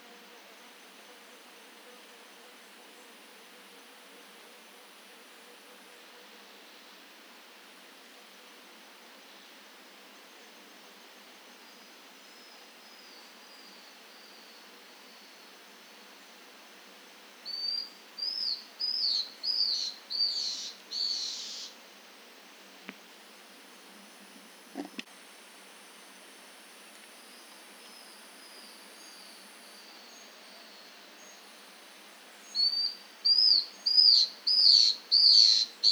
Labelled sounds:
Scaled Antbird (Drymophila squamata)